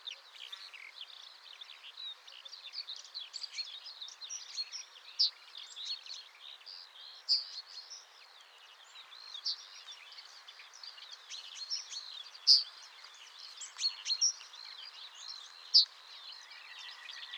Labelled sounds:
Yellowhammer (Emberiza citrinella)